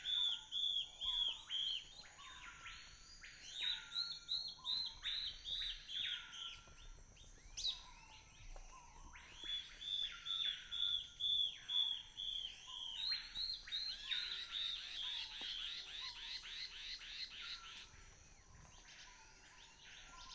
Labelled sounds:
Black-faced Antbird (Myrmoborus myotherinus)
- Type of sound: song